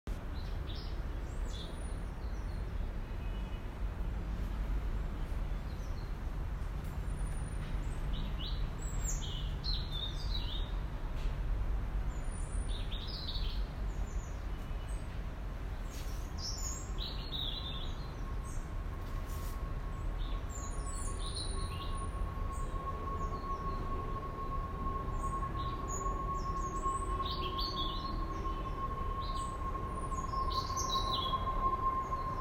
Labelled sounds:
European Robin (Erithacus rubecula)
- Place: İstanbul, Beşiktaş, İstanbul, Turkey
- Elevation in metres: 10
- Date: 2021-10-28 15:30
- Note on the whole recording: This bird started singing in my garden a week ago. It wasn’t here a week ago. What can it be?